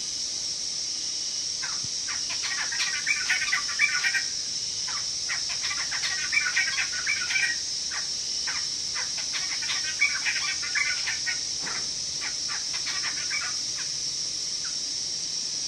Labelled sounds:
Spangled Drongo (Dicrurus bracteatus)
- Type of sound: song